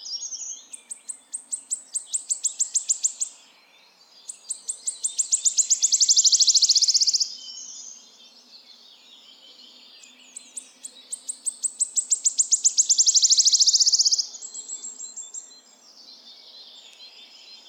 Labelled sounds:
Wood Warbler (Phylloscopus sibilatrix)
- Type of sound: song